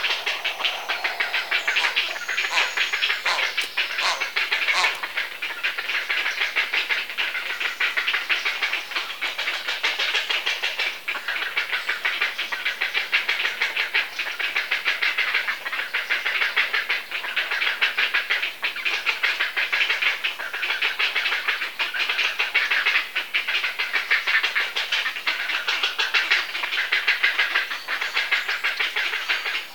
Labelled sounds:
Grey Heron (Ardea cinerea)
- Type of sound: begging call, call, flight call
- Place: Grünsink (near Hofstetten), Landsberg am Lech, Oberbayern, Bayern, Germany
- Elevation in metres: 650
- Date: 2016-04-20 08:18
- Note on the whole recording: the young Herons are hatched out. Same scenario and recording place as last year. Equipment: Olympus LS-100 and the long Sennheiser MCH 70 P48